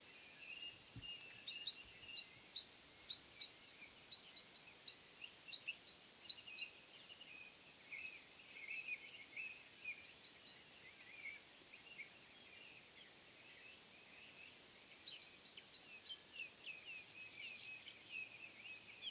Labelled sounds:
Common Grasshopper Warbler (Locustella naevia)
- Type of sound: song
- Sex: male
- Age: adult
- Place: Stoholm, Viborg Municipality, Central Denmark Region, Denmark
- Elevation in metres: 10
- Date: 2021-06-20 03:24